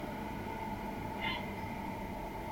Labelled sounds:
Grey Heron (Ardea cinerea)
- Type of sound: nocturnal flight call
- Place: Barcelonès (near Barcelona), Barcelona, Catalunya, Spain
- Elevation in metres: 60
- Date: 2020-04-05 22:00